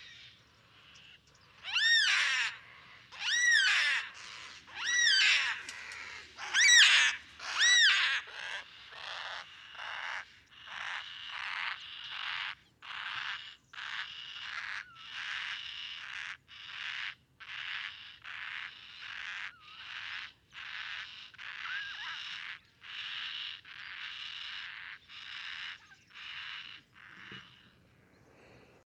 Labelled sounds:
Yellow-tailed Black Cockatoo (Zanda funerea)